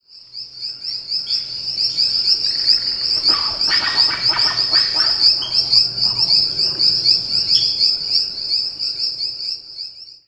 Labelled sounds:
Band-tailed Guan (Penelope argyrotis)
- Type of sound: call
- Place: Finca La Garantía, Vereda Brisas del Tonce, Chameza, Casanare, Colombia
- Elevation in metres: 1800
- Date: 2015-04-08 06:55